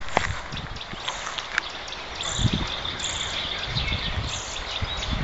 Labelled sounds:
Eurasian Nuthatch (Sitta europaea)
- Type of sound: call, call of young
- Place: Cheboksary, Russian Federation
- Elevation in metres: 150
- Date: 2012-06-10